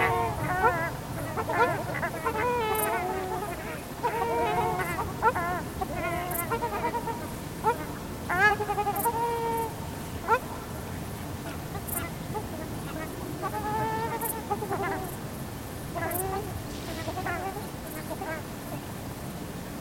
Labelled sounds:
Ruddy Shelduck (Tadorna ferruginea)